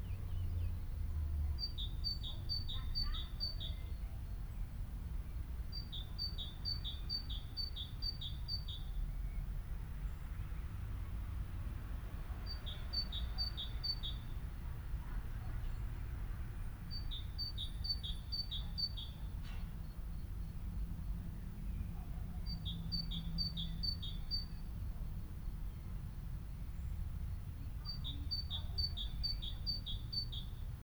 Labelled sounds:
Great Tit (Parus major)
- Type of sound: song